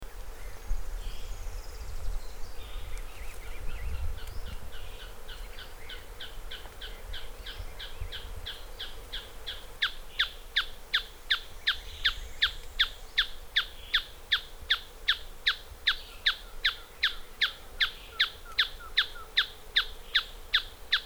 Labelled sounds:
Planalto Tapaculo (Scytalopus pachecoi)
- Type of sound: song
- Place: Forestal Belga (Cruce Caballero), San Pedro, Misiones, Argentina
- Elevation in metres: 420
- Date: 2019-10-13 10:00